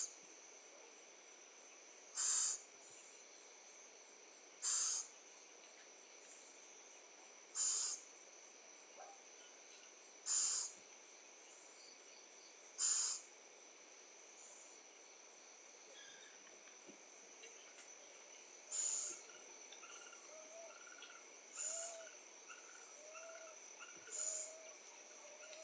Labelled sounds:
Sunda Scops Owl (Otus lempiji)